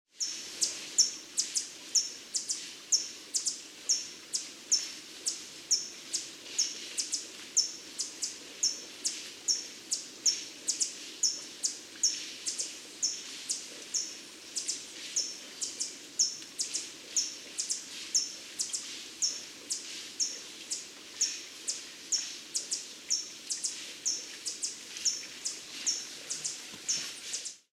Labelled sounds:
Lesser Violetear (Colibri cyanotus)
- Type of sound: song
- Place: Sendero los Quetzales (Cerro Punta side), Panama
- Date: 2015-03-02 8:00